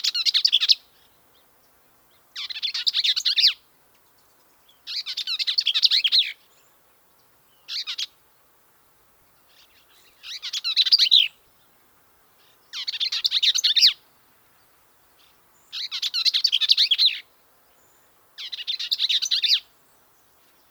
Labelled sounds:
Bell's Vireo (Vireo bellii)
- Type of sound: song